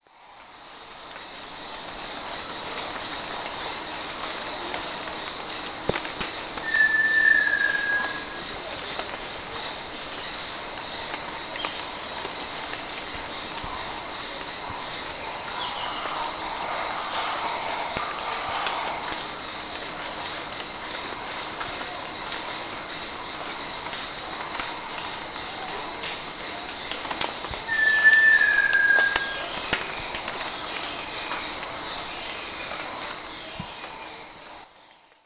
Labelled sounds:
Little Tinamou (Crypturellus soui)
- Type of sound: song
- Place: Suaita, Santander, Colombia
- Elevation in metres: 1600
- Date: 2014-07-02 11:00
- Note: No visto, grabado a 40 m de distancia. Catalog number Suaita 1795